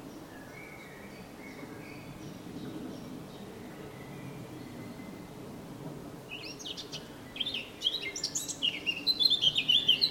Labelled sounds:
Eurasian Blackcap (Sylvia atricapilla)